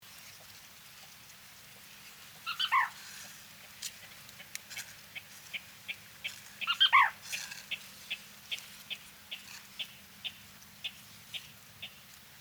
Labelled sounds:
Black Rail (Laterallus jamaicensis)
- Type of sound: song
- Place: Laguna Dam Conservation Area, Yuma County, Arizona, United States
- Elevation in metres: 50
- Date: 2020-03-14 08:00
- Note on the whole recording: On edge of cattail marsh, about 3m away